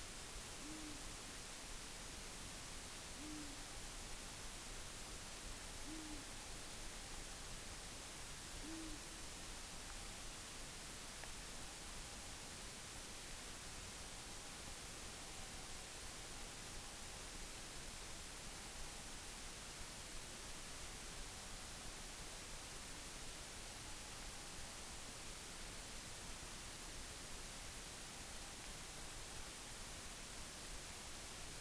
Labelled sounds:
Long-eared Owl (Asio otus)
- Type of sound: song